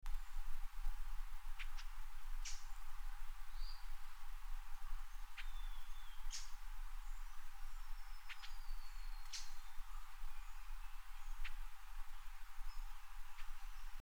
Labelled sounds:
Diademed Tanager (Stephanophorus diadematus)
- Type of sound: call
- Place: São José dos Campos-São Paulo, Brazil
- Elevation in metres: 1500
- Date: 2011-06-20 08:30